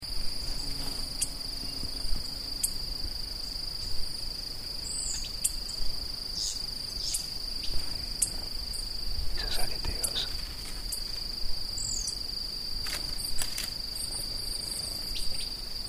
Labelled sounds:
Rusty-browed Warbling Finch (Microspingus erythrophrys)
- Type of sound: call, song
- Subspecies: erythrophrys
- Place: A 2 km al W de El Monolito, límite del PN Calilegua, Jujuy, Argentina
- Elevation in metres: 1800
- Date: 2013-01-29 12:00